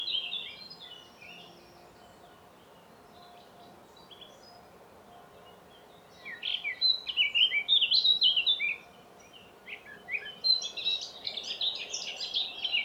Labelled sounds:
Eurasian Blackcap (Sylvia atricapilla)
- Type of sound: call, song
- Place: Bobingen / Schwettinger -in Bayern, Germany
- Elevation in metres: 516
- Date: 2019-07-01 06:00